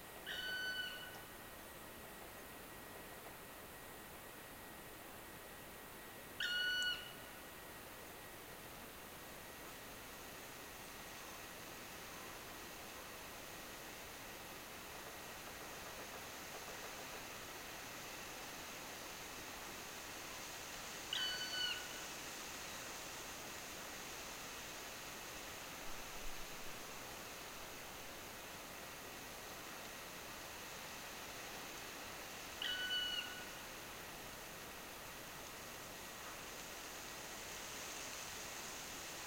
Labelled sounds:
Black Woodpecker (Dryocopus martius)
- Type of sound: call